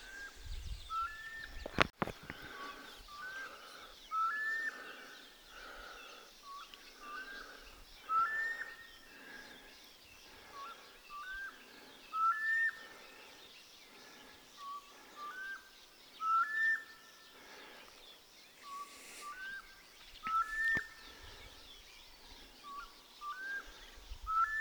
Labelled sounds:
Black Cuckoo (Cuculus clamosus)
- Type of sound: call